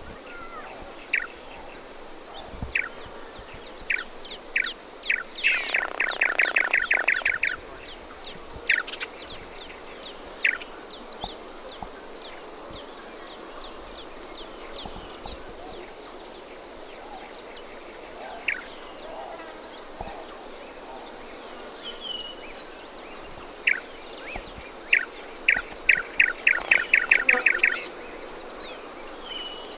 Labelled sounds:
Little Rush Warbler (Bradypterus baboecala)